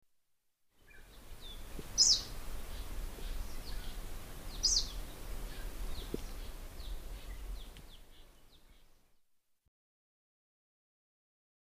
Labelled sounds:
Greenish Warbler (Phylloscopus trochiloides)
- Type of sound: call
- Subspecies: viridanus
- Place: Kerala, India
- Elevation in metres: 0
- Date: 2006-02-13 09:00